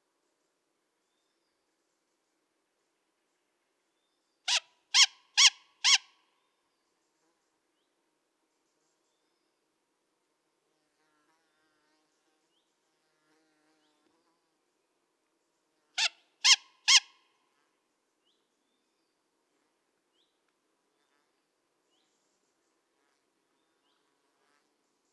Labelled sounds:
Great Grey Owl (Strix nebulosa)
- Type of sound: begging call